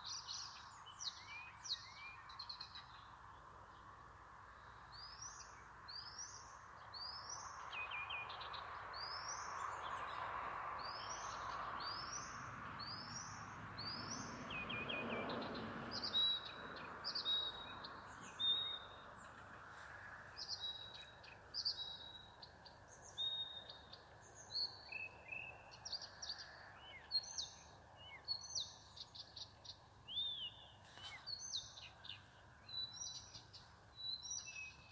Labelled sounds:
Blyth's Reed Warbler (Acrocephalus dumetorum)
- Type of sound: song